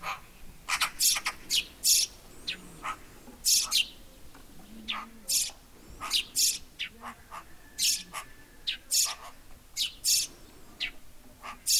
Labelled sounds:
Eurasian Tree Sparrow (Passer montanus)